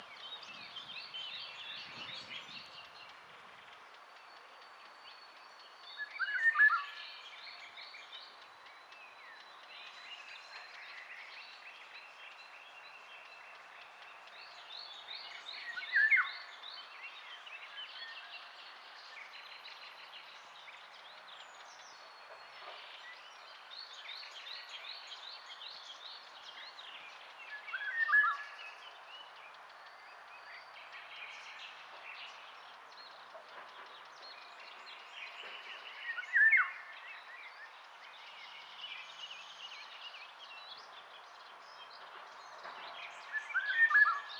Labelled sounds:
Eurasian Golden Oriole (Oriolus oriolus)
- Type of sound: song
- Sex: male
- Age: adult
- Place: Boujan-sur-Libron, Hérault, Occitanie, France
- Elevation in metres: 50
- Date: 2020-05-12 12:00